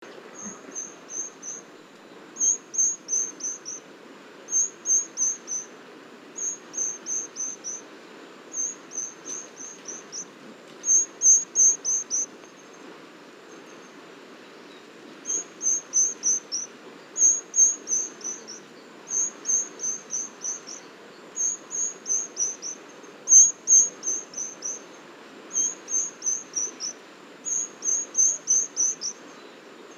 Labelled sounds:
Common Jery (Neomixis tenella)
- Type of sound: song
- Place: Vohibinany, Toamasina, Madagascar
- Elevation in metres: 10
- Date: 2010-11-23 07:30